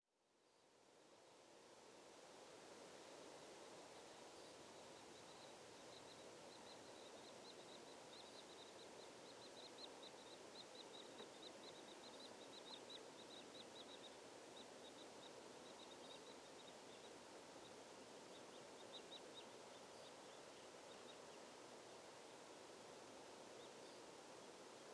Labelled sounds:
Wood Sandpiper (Tringa glareola)
- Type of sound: nocturnal flight call
- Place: Landsort, Nynäshamn Municipality, Stockholms län, Sweden
- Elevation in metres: 10
- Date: 2023-05-07 00:30